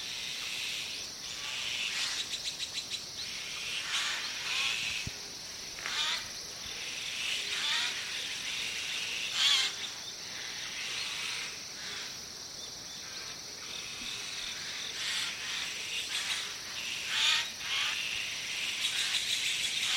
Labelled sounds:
Azure-winged Magpie (Cyanopica cyanus)